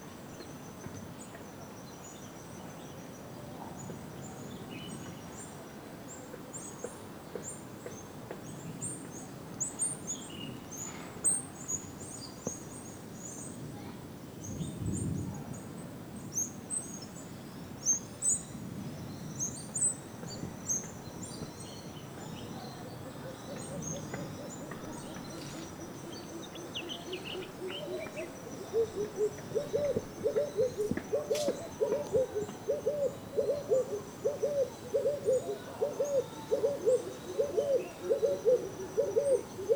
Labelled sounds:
Red-eyed Dove (Streptopelia semitorquata)
- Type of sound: song